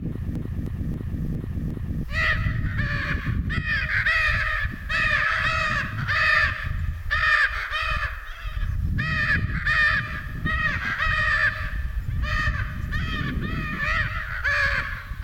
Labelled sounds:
Lear's Macaw (Anodorhynchus leari)
- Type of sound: call
- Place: Estação Biológica de Canudos, Canudos-BA, Bahia, Brazil
- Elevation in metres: 500
- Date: 2022-03-23 7:10